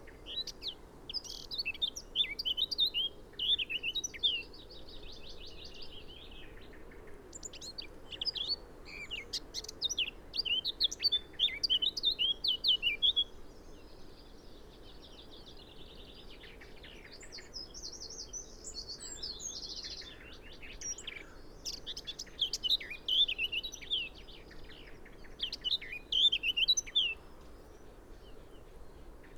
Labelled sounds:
Willow Warbler (Phylloscopus trochilus)
- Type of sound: song